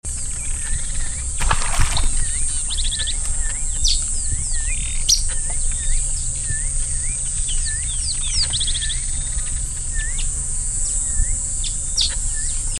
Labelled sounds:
Pied Kingfisher (Ceryle rudis)
- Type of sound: call, splash and calls
- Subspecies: rudis
- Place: Nylsvley Nature Reserve, South Africa
- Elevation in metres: 1110
- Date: 2009-12-21 10:24